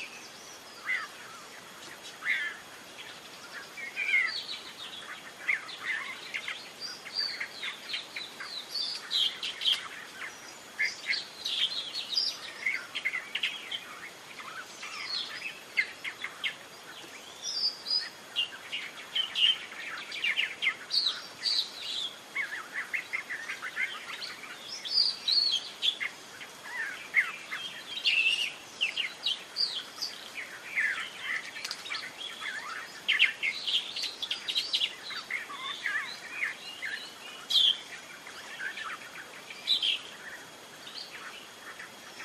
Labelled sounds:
Long-tailed Mockingbird (Mimus longicaudatus)